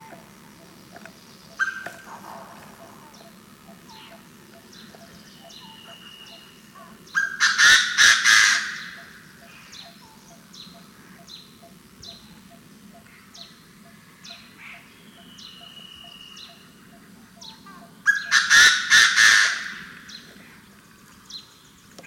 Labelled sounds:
Chinese Francolin (Francolinus pintadeanus)
- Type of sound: call
- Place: Tambon Huai Yae, Amphoe Nong Bua Rawe, Chang Wat Chaiyaphum, Thailand
- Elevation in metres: 340
- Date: 2021-03-25 10:00